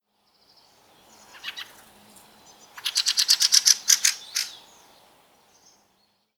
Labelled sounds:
Fieldfare (Turdus pilaris)
- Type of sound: flight call
- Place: Palupõhja, Elva Parish, Tartu maakond, Estonia
- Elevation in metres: 40
- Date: 2019-06-17 06:30
- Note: Short phrase. High pass filter applied